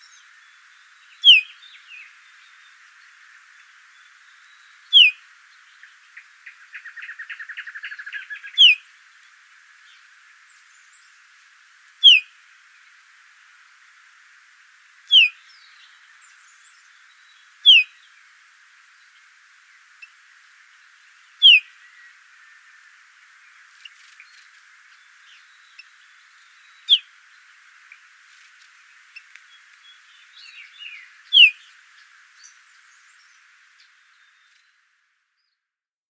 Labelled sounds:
Golden-rumped Euphonia (Chlorophonia cyanocephala)
- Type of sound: call
- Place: Rumi Wilco, Vilcabamba, Loja, Ecuador
- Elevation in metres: 1500
- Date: 2015-01-07 10:30